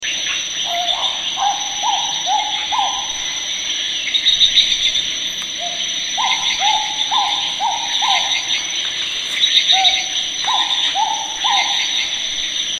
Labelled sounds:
Luzon Hawk-Owl (Ninox philippensis)
- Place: Mount Makiling, Luzon, Philippines
- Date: 2009-04-19 05:30